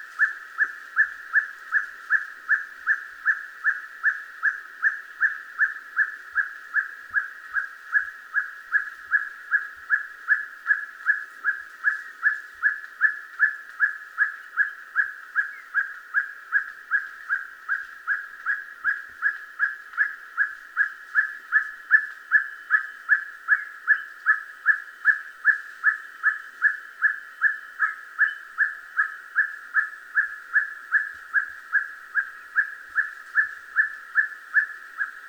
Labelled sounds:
Emerald Toucanet (Aulacorhynchus prasinus)
- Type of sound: song